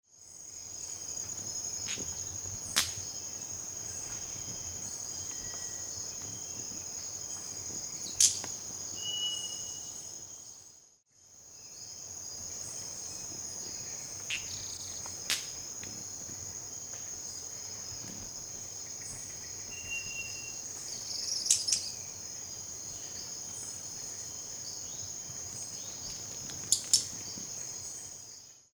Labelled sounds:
Red-capped Manakin (Ceratopipra mentalis)
- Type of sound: call, calls and wing noise at lek
- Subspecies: minor
- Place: Esmeraldas: Awacachi Biological Corridor, Río Bogotá area, Ecuador
- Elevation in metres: 100